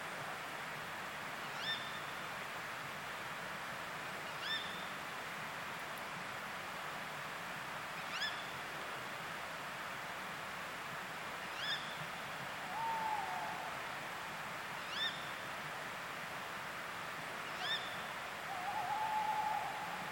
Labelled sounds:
Tawny Owl (Strix aluco)